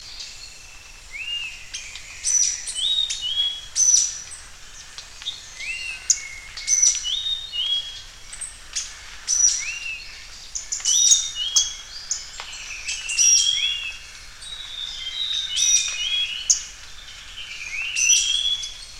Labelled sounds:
Rufous-breasted Flycatcher (Leptopogon rufipectus)
- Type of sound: call
- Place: San Isidro lodge, Napo, Ecuador
- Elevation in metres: 1800
- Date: 2006-02-21 08:00
- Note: ID certainty 100%. (Archiv. tape 194 side A track 22 seq. A)